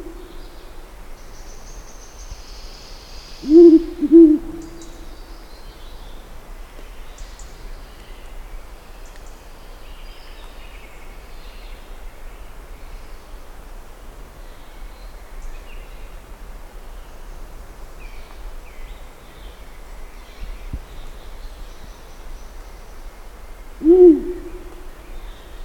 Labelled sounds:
Ural Owl (Strix uralensis)
- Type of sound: song